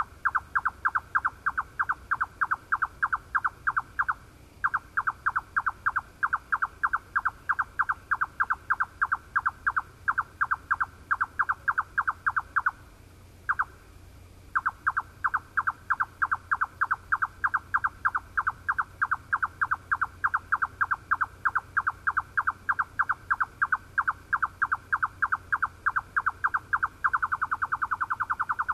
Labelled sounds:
Red-necked Nightjar (Caprimulgus ruficollis)